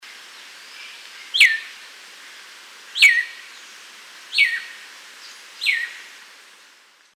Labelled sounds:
Cinnamon-vented Piha (Lipaugus lanioides)
- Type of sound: call
- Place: Intervales State Park. Carmo road, Brazil
- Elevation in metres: 600
- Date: 2003-10-29 09:53